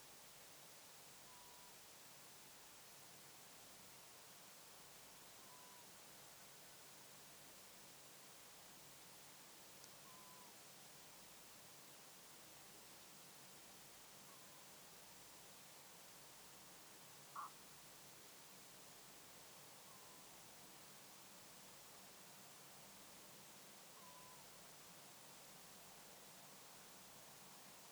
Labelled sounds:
Eurasian Bittern (Botaurus stellaris)
- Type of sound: nocturnal flight call